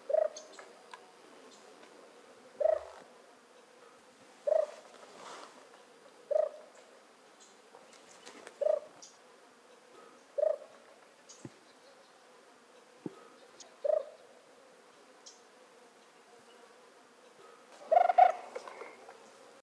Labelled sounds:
Russet-crowned Motmot (Momotus mexicanus)
- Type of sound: call